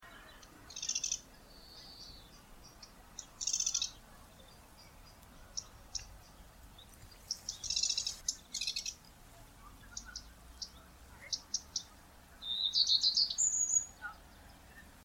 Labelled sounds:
Common Redstart (Phoenicurus phoenicurus)
- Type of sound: alarm call, song
- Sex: male
- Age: adult
- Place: Handschuhsheimer Feld, (near Heidelberg), Baden-Württemberg, Germany
- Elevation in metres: 110
- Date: 2023-04-26 15:39